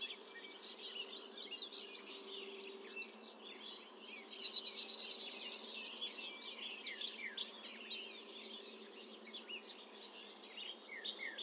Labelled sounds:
Prairie Warbler (Setophaga discolor)
- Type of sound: song